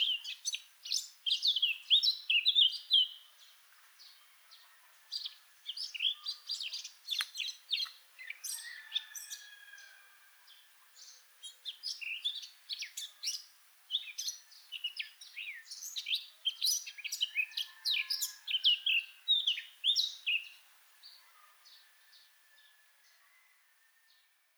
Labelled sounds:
Eurasian Blackcap (Sylvia atricapilla)
- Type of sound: song